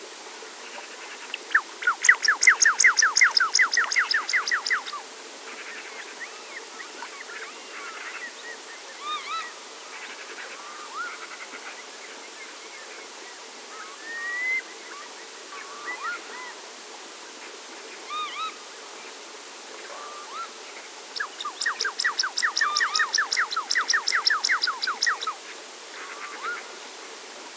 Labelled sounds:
Common Shelduck (Tadorna tadorna)
- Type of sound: song
- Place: Ringvalkjosen, Brensholmen, Tromsø, Troms Og Finnmark, Norway
- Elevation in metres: 0
- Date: 2021-05-01 04:00